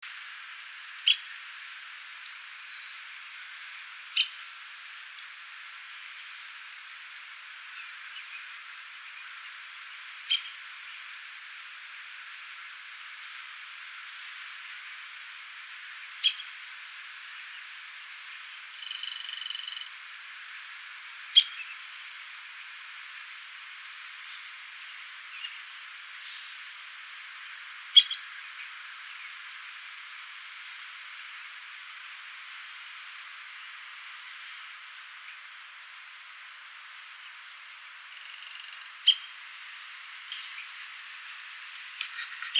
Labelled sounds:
Downy Woodpecker (Dryobates pubescens)
- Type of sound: call
- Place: 2310 North Wygant Street, North Portland, Multnomah County, Oregon, United States
- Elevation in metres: 60
- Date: 2019-03-13 13:15
- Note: Northern flicker drumming in back ground